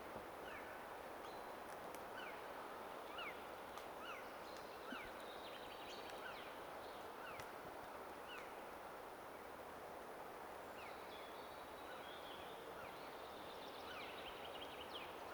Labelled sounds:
Black Woodpecker (Dryocopus martius)
- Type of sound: call, drumming
- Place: Gmina Bliżyn (near Bliżyn), Skarżysko County, Świętokrzyskie Voivodeship, Poland
- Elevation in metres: 260
- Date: 2022-04-22 09:00